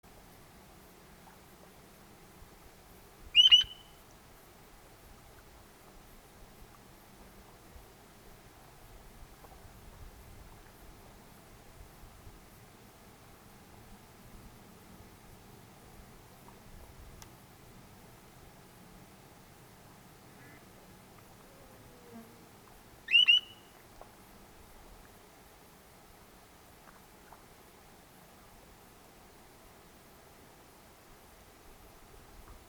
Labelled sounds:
Terek Sandpiper (Xenus cinereus)
- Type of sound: call
- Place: Vorotynsky District, Nizhny Novgorod Oblast, Russian Federation
- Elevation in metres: 60
- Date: 2020-08-03 03:30